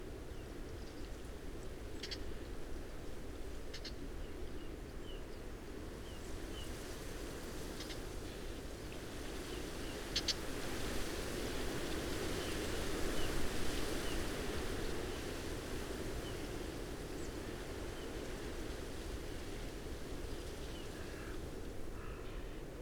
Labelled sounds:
Common Whitethroat (Curruca communis)
- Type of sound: call
- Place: Ryedale District (near West Lutton), North Yorkshire, England, United Kingdom
- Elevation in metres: 90
- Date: 2017-08-18 07:07